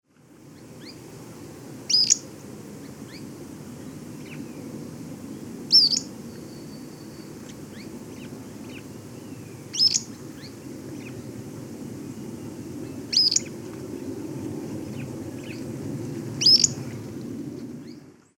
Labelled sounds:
Tufted Tit-Tyrant (Anairetes parulus)
- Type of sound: song
- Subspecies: aequatorialis
- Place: Pichincha: Pasochoa, Ecuador
- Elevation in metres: 3300
- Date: 1993-01-27 08:35